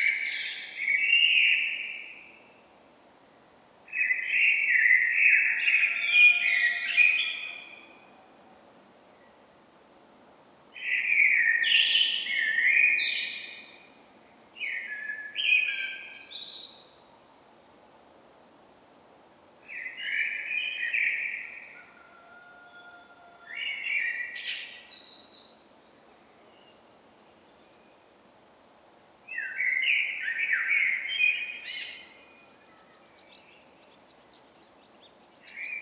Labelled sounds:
Common Blackbird (Turdus merula)